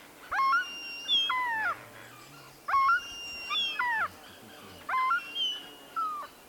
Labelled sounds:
Common Gull (Larus canus)
- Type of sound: song
- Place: Kuusamo, Koillismaa, Northern Ostrobothnia, Finland
- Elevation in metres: 320
- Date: 2019-05-23 15:00
- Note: ME66 + H5. +10dB, HP Filter 750Hz -6dB